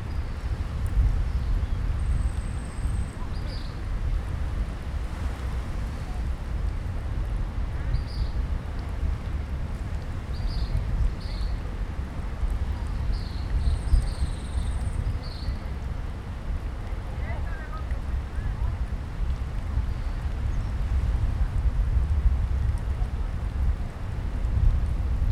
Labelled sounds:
Yellow-faced Grassquit (Tiaris olivaceus)
- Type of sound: song